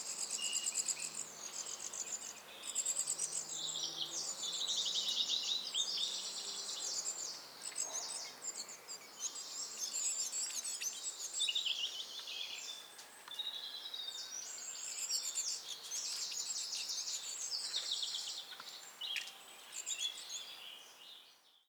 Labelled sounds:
Great Tit (Parus major)
- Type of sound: call